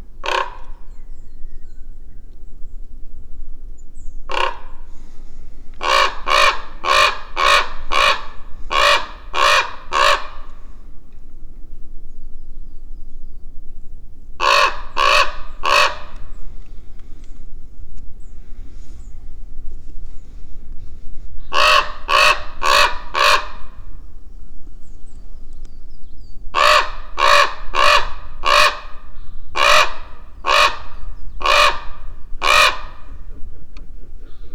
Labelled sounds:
Northern Raven (Corvus corax)
- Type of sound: call